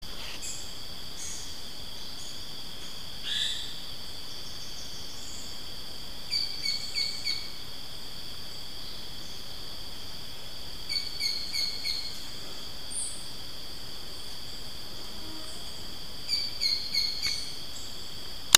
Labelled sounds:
Western Woodhaunter (Automolus virgatus)
- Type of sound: call, song
- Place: San Vicente de Chucurí, Santander, Colombia
- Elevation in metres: 1700
- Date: 2018-01-21 09:30
- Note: habitat is cloudforest. recording is same as XC425780 and XC425788, which I deleted. So there are two vocalizacions, I am looking for. Call/Song consisting of 4 notes did not change and went on for about 30 sec more. Of the second vocalization (just one scream) at sec 00:03 I couldn`t record more